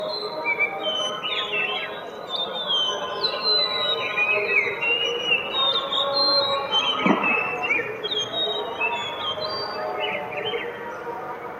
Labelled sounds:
Blue Whistling Thrush (Myophonus caeruleus)
- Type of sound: song
- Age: adult
- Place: Humhama, Kashmir, India
- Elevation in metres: 1595
- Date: 2021-04-23 05:34